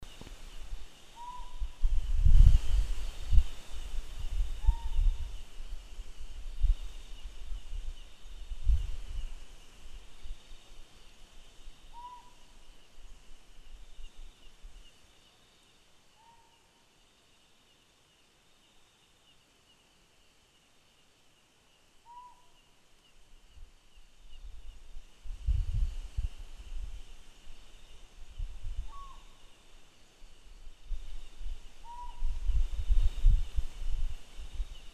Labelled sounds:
Rinjani Scops Owl (Otus jolandae)
- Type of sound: song
- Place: Senggigi Lombok, Indonesia
- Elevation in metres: 25
- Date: 2012-08-16 20:00